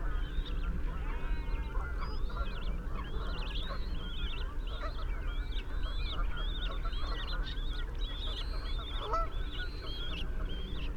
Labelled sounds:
Canada Goose (Branta canadensis)
- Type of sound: call